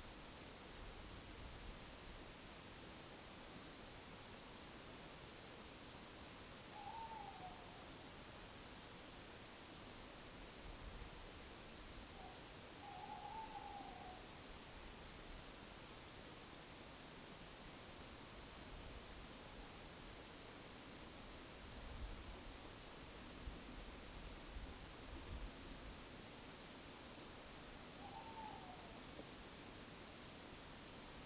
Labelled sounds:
Tawny Owl (Strix aluco)